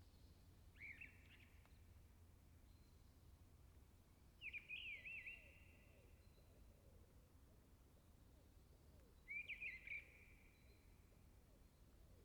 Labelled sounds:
Mistle Thrush (Turdus viscivorus)
- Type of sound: song